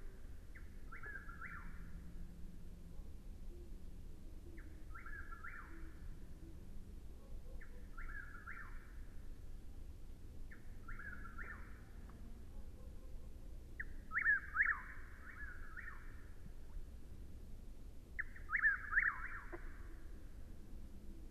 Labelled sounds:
Chuck-will's-widow (Antrostomus carolinensis)